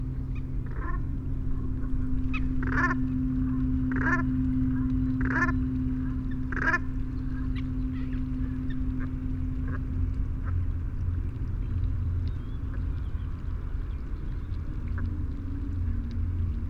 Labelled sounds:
Brant Goose (Branta bernicla)
- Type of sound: call
- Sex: female, male
- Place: Fareham District, Hampshire, England, United Kingdom
- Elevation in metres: 0
- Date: 2014-03-28 17:26
- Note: Brant geese calls ... not filtered ... parabolic ... much background noise